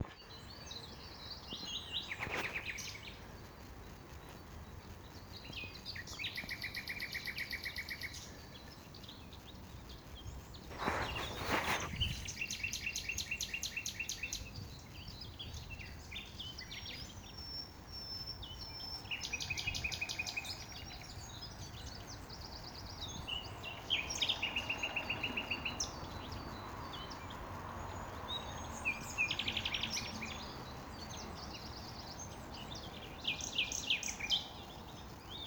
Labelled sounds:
Song Thrush (Turdus philomelos)
- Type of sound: song
- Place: Osterholz (near Ritterhude), Niedersachsen, Germany
- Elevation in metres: 0
- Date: 2020-03-28 08:00